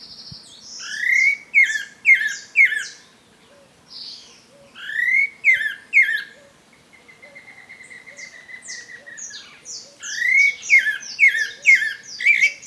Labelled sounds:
Pale-breasted Thrush (Turdus leucomelas)
- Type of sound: song
- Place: Mana Dulce, Cundinamarca, Colombia
- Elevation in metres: 380
- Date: 2020-04-03 14:30